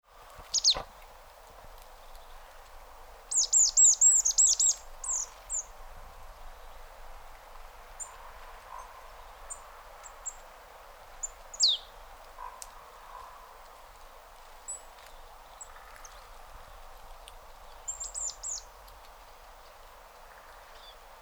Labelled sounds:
Marsh Tit (Poecile palustris)
- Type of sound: call
- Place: Gmina Lipowiec Kościelny, mławski, mazowieckie, Poland
- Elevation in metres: 160
- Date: 2017-01-31 09:30